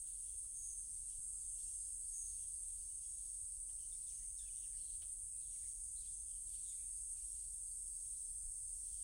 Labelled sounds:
Blue-eared Kingfisher (Alcedo meninting)
- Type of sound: flight call
- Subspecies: meninting
- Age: adult
- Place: Windsor Nature Park, Singapore
- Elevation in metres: 30
- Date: 2022-06-07 08:30